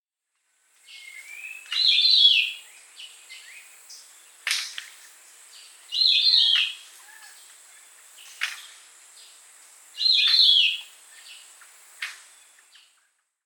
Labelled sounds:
Puff-backed Bulbul (Euptilotus eutilotus)
- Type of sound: song
- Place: Lower Kinabatangan River, Sabah, Borneo, Malaysia
- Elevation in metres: 20
- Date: 2015-07-23 08:30